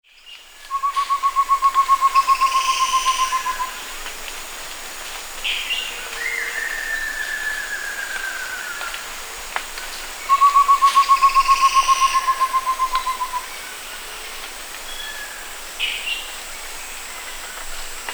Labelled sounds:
Amazonian Pygmy Owl (Glaucidium hardyi)
- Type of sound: canto
- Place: Sítio do Seu Esdras - M. Direita, Brazil
- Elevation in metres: 90
- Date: 2018-07-08 10:35